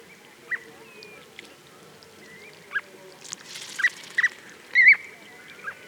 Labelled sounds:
Common Ringed Plover (Charadrius hiaticula)
- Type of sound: call, flight call, short calls
- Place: Dragey-Ronthon, Manche, Normandy, France
- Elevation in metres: 10
- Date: 2019-08-24 22:00